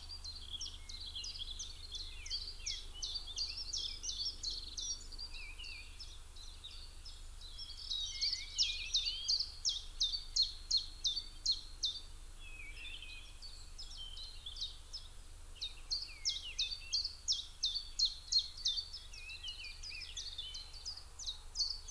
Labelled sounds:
Common Chiffchaff (Phylloscopus collybita)
- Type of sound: song